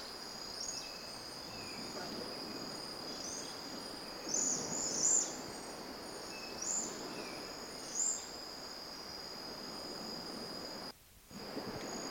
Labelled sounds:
White-ruffed Manakin (Corapipo altera)